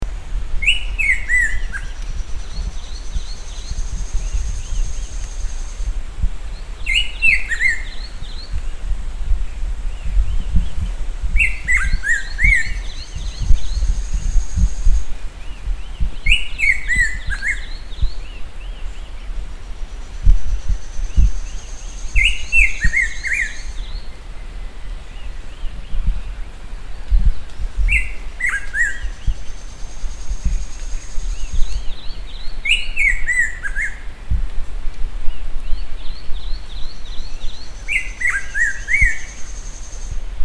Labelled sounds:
Black-throated Grosbeak (Saltator fuliginosus)
- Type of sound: song
- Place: APA Capivari Monos, São Paulo, SP, Brazil
- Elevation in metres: 700
- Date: 2012-01-04 07:00